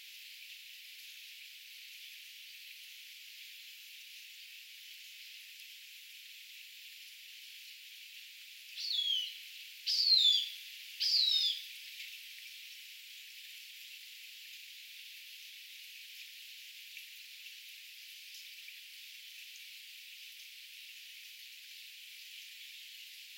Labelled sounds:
Cooper's Hawk (Accipiter cooperii)
- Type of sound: call